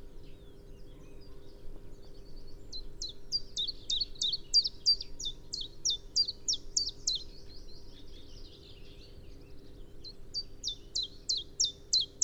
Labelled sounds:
Common Chiffchaff (Phylloscopus collybita)
- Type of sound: song